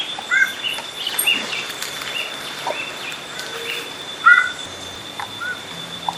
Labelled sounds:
White-necked Thrush (Turdus albicollis)
- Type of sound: call
- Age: adult
- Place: Silvânia, Goiás, Floresta Nacional de Silvânia., Brazil
- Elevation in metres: 950
- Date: 2022-03-11 6:19